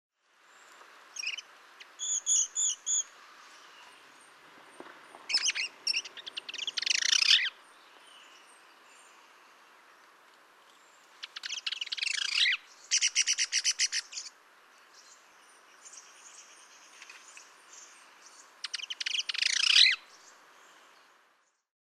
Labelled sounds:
Beautiful Sibia (Heterophasia pulchella)
- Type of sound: call
- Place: Upper Mandala road, Arrunachal Pradesh, India
- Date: 2018-04-05 12:00